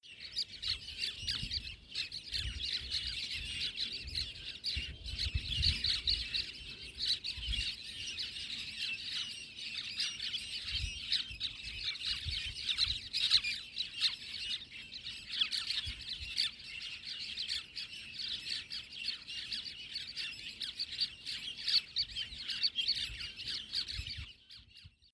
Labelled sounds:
African River Martin (Pseudochelidon eurystomina)
- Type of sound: call
- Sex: female, male
- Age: adult, juvenile
- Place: Point Denis, Komo-Mondah, Estuaire, Gabon
- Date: 2021-11-27 09:00